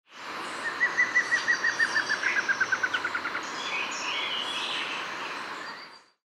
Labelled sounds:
Plain Antvireo (Dysithamnus mentalis)